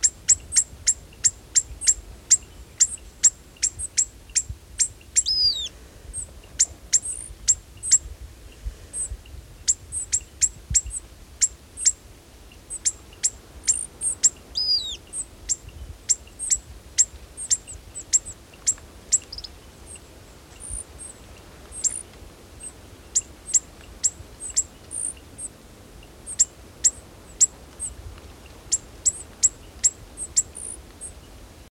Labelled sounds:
Golden-crowned Tanager (Iridosornis rufivertex)
- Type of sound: call